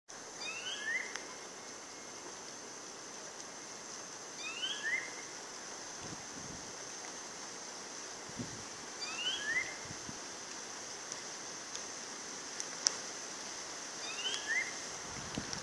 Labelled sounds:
Clay-colored Thrush (Turdus grayi)
- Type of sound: call
- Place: Col. Santa Monica, San Pedro Sula, Cortés, Honduras
- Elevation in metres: 80
- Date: 2014-08-10 06:30